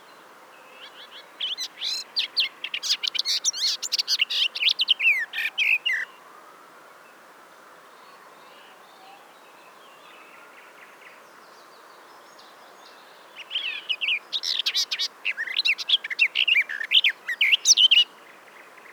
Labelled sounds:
Garden Warbler (Sylvia borin)
- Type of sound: song